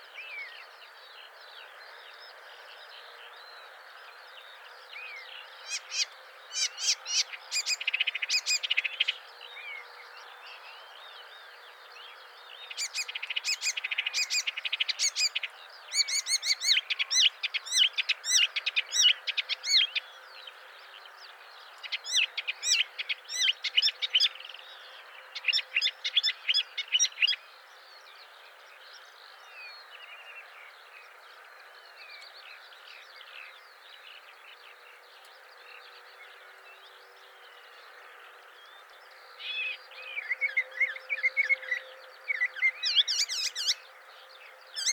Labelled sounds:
Icterine Warbler (Hippolais icterina)
- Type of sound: song